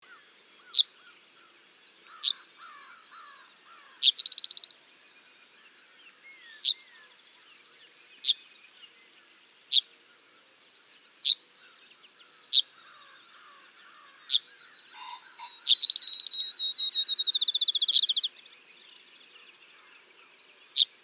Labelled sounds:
Eastern Meadowlark (Sturnella magna)
- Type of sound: call
- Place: Afton State Park, Washington County, Minnesota, United States
- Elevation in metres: 240
- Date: 2016-06-05 5:55
- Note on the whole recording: Agitated calls from a bird perched on a small tree along a prairie trail. Clear and cool morning just after sunrise